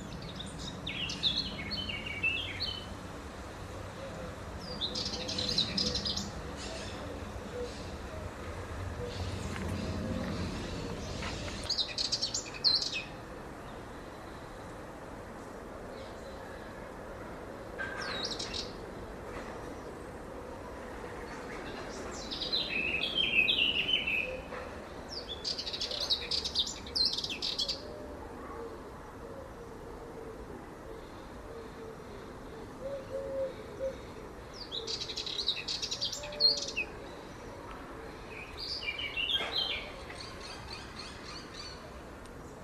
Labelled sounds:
Sardinian Warbler (Curruca melanocephala)
- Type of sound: song